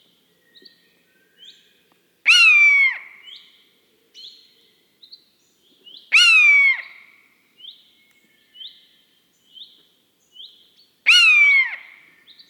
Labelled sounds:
Common Buzzard (Buteo buteo)
- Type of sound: alarm call